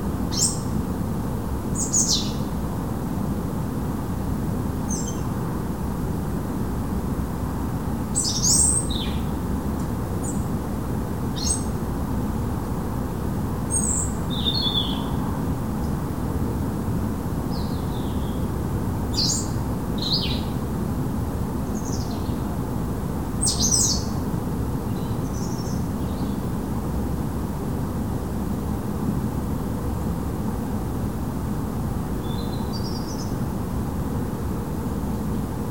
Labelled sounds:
European Robin (Erithacus rubecula)